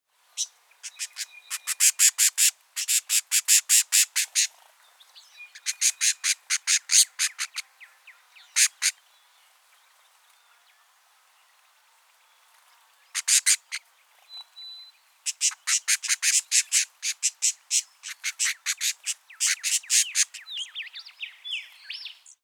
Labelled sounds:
Inland Thornbill (Acanthiza apicalis)
- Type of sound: call
- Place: Nombinnie Nature Reserve, New South Wales, Australia
- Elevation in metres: 160
- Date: 2021-10-08 09:30